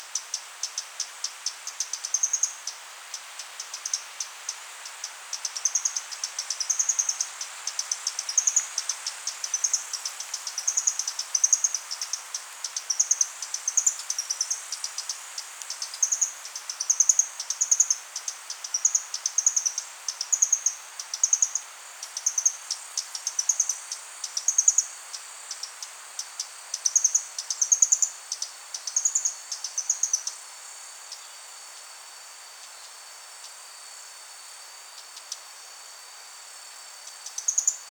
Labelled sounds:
Fire-breasted Flowerpecker (Dicaeum ignipectus)
- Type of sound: call
- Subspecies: cambodianum
- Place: Kirirom National Park (near Traeng Trayueng), Phnom Sruoch, Kampong Speu Province, Cambodia
- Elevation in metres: 650
- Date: 2023-09-17 09:00